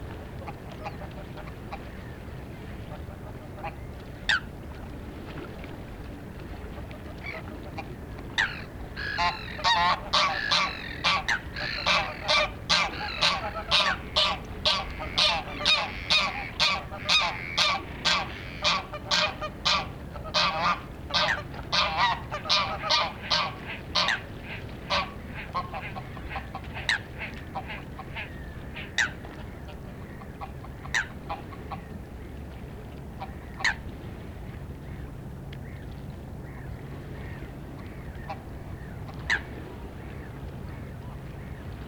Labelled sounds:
Greylag Goose (Anser anser)
- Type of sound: call
- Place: Gemeinde Hard (near Fußach), Bregenz, Vorarlberg, Austria
- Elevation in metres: 400
- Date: 2021-03-12 12:00
- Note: two birds, presumably male and female